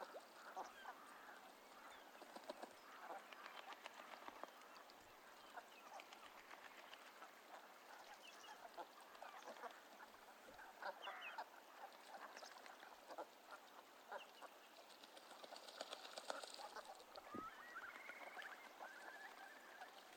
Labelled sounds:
Brant Goose (Branta bernicla)
- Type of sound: call